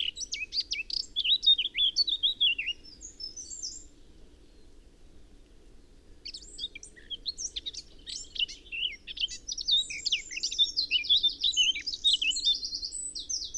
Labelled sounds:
Eurasian Blackcap (Sylvia atricapilla)
- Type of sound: song